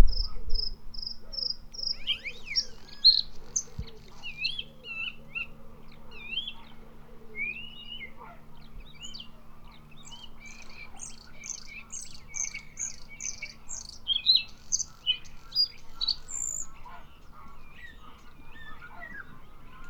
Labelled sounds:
Bluethroat (Luscinia svecica)
- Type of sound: song